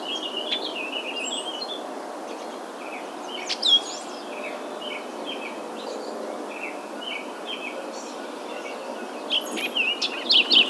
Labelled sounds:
Orchard Oriole (Icterus spurius)